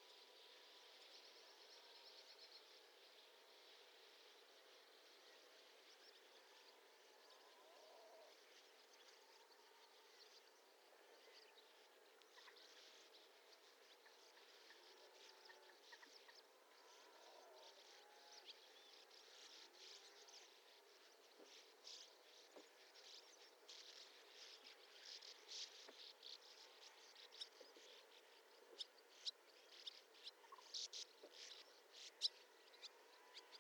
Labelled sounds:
Sand Martin (Riparia riparia)
- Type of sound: flight call